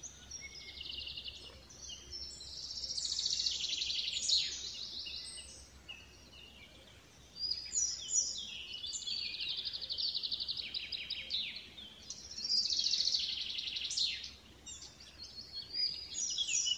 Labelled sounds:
Collared Flycatcher (Ficedula albicollis)
- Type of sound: song